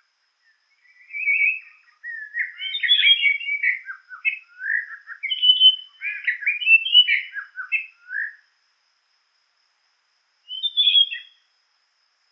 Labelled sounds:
White-crowned Robin-Chat (Cossypha albicapillus)
- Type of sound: song